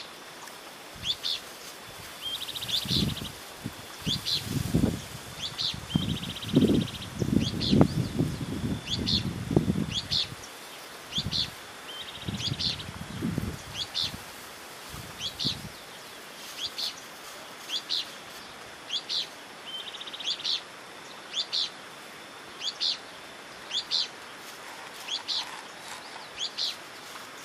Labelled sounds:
Pale-breasted Spinetail (Synallaxis albescens)
- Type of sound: song